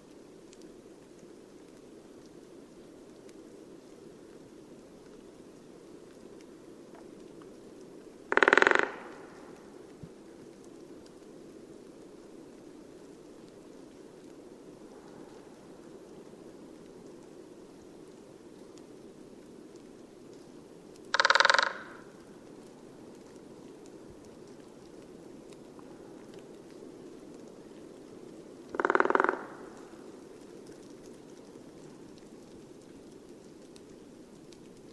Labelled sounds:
Great Spotted Woodpecker (Dendrocopos major)
- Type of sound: drumming